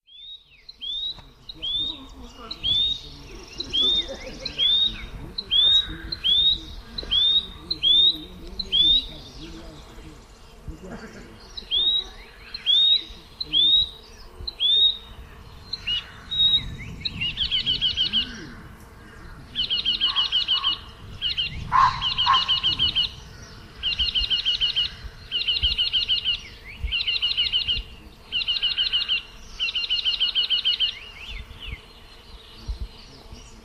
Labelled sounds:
Przevalski's Nuthatch (Sitta przewalskii)
- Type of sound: call, song
- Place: Haidong, Qinghai, China
- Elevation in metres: 2700
- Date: 2013-06-12 16:30